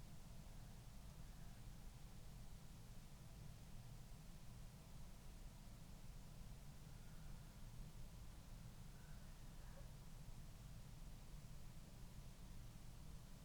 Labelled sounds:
Tawny Owl (Strix aluco)